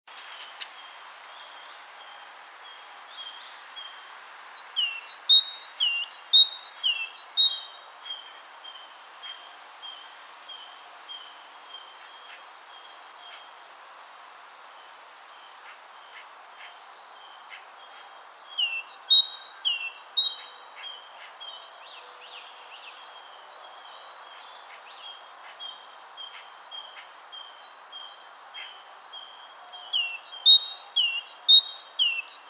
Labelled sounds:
Great Tit (Parus major)
- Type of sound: song
- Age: adult
- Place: D, NW, LEV, Opladen. Imbacher Weg, Garten und Gartenbrachen, Germany
- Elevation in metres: 80
- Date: 2020-03-13 17:02
- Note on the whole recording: With some certainty the same individual as in XC467206 from 2019 present in the garden for some four years now. Note two variation of song - four phrases each. Two other birds duetting in distance